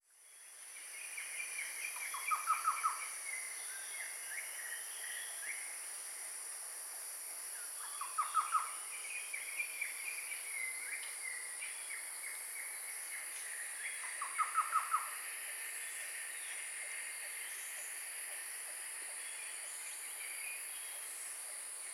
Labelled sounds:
Orange-breasted Trogon (Harpactes oreskios)
- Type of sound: song
- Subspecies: uniformis
- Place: San Khala Kiri national park, Thailand
- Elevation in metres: 100
- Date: 2023-05-21 08:00